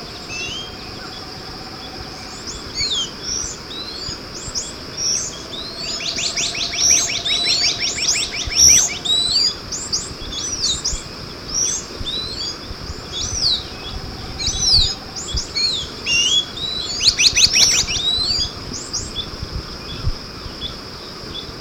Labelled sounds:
Hooded Mountain Tanager (Buthraupis montana)
- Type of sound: loudsong